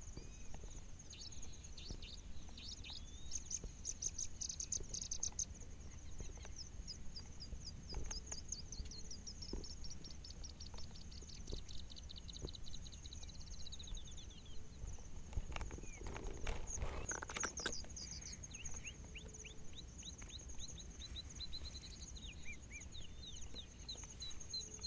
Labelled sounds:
Singing Bush Lark (Mirafra cantillans)
- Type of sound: song